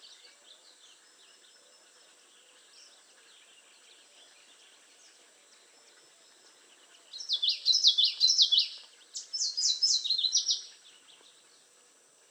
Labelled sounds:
American Yellow Warbler (Setophaga aestiva)
- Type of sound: song